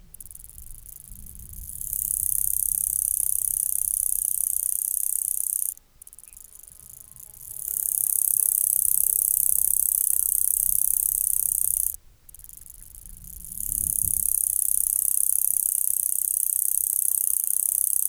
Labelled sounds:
Heath Bushcricket (Gampsocleis glabra)
- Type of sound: calling song
- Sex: male
- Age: adult
- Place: Anhilhac, Causse Mejean, France
- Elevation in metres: 840
- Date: 1993-08-08
- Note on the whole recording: geen zon, 20.0°C, setting: 8.0, social: m